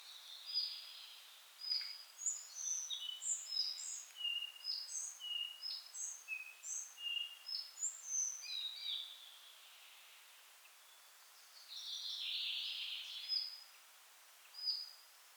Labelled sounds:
Collared Flycatcher (Ficedula albicollis)
- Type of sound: song
- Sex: male
- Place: Bieszczadzki NP, Powiat bieszczadzki, Podkarpackie, Poland
- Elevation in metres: 700
- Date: 2020-05-16 10:40
- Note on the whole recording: 2 males, beech forest, slope